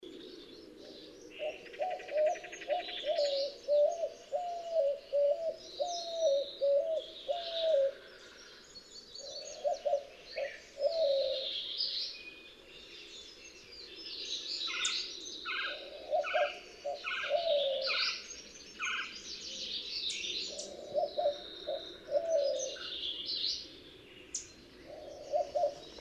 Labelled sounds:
White-winged Dove (Zenaida asiatica)
- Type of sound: song
- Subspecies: mearnsi
- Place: San Bernardino National Wildlife Refuge, Cochise County, Arizona, United States
- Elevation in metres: 1100
- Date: 2015-05-10 07:36